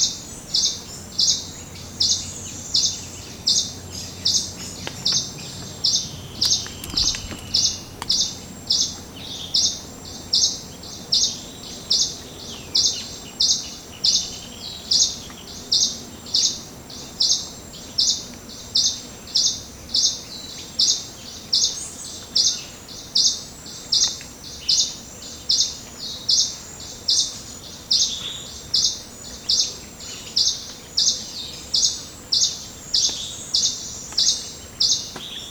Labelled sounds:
Long-billed Hermit (Phaethornis longirostris)
- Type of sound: song